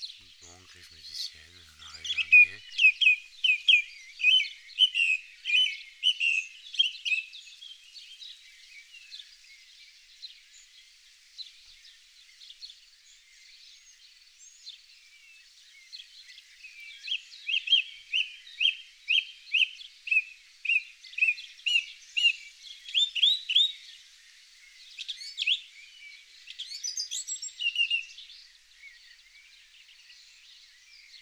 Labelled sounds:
Song Thrush (Turdus philomelos)
- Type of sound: song